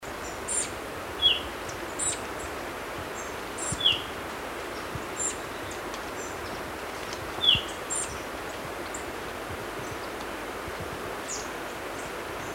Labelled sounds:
Slaty-crowned Antpitta (Grallaricula nana)
- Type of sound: call, song
- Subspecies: nana
- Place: Zamora-Chinchipe: Reserva Tapichalaca, Ecuador
- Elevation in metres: 2500
- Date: 2005-02-26 11:20
- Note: Call natural, song after playback. Humid forest